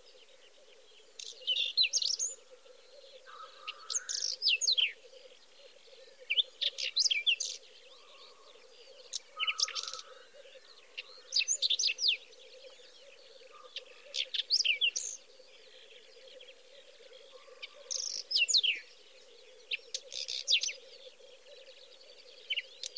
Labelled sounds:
Whinchat (Saxicola rubetra)
- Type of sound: song